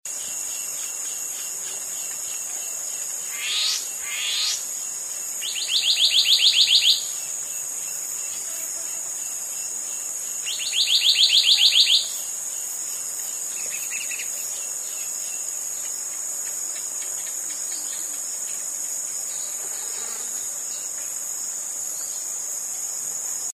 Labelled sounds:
Moluccan Flycatcher (Myiagra galeata)
- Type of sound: song
- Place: Weda, Central Halmahera, North Maluku, Indonesia
- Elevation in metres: 40
- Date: 2016-10-08 08:30